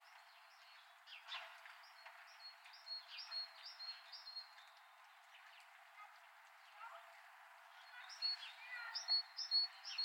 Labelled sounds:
Great Tit (Parus major)
- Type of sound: song
- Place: Bobingen / Schwettinger -in Bayern, Germany
- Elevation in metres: 516
- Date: 2021-02-16